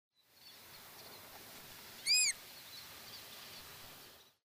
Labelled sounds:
American Oystercatcher (Haematopus palliatus)
- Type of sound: call
- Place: Cape Lookout, Carteret County, North Carolina, United States
- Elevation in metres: 0
- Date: 2015-07-07 10:43